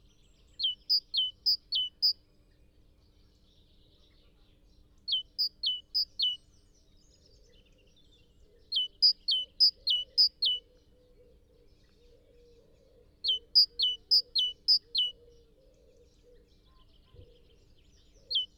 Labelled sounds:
Great Tit (Parus major)